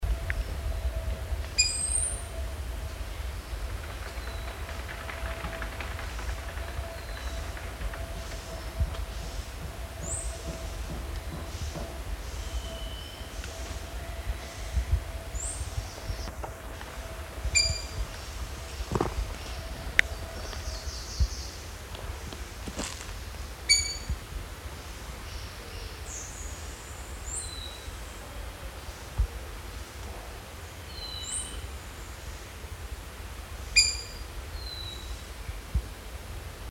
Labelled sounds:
Golden Grosbeak (Pheucticus chrysogaster)
- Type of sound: call
- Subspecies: laubmanni
- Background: Myioborus miniatus (song), Pipreola aureopectus (calls), Chlorophonia cyanea (calls)
- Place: Magdalena: San Lorenzo ridge, Sierra Nevada de Santa Marta, Colombia
- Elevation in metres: 1900
- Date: 2007-02-05 10:45
- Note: Humid forest. Krabbe (2008) cut 2. Tape reference: B 501-506, -512